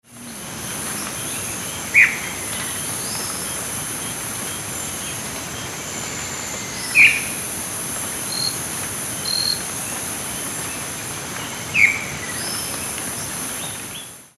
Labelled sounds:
Dagua Thrush (Turdus daguae)
- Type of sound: alarm call
- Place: Esmeraldas: right bank Rio Santiago, above Estero Pote 7 km E Playa de Oro, Ecuador
- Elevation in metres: 330
- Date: 1999-10-21